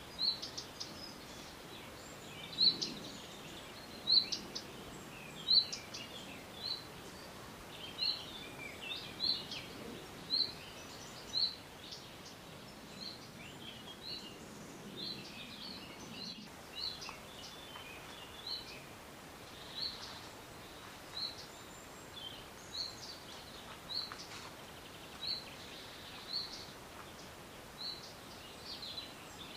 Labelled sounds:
Common Redstart (Phoenicurus phoenicurus)
- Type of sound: call